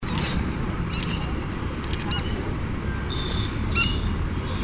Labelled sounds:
River Lapwing (Vanellus duvaucelii)
- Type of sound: flight call
- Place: Jim Corbett National Park (near Ramnagar), Nainital, Uttarakhand, India
- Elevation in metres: 360
- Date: 2012-11-08 08:00